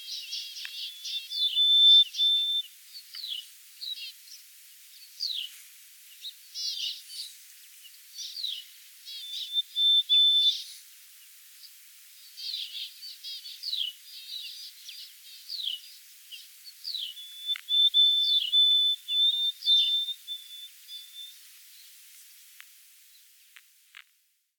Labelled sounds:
Pied Honeyeater (Certhionyx variegatus)
- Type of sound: song